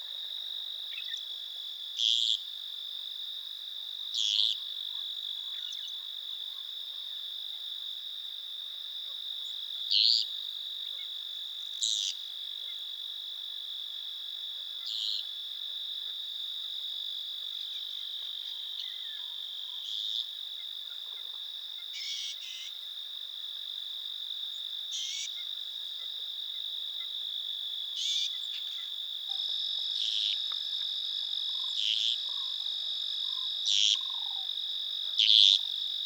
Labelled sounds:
Loggerhead Shrike (Lanius ludovicianus)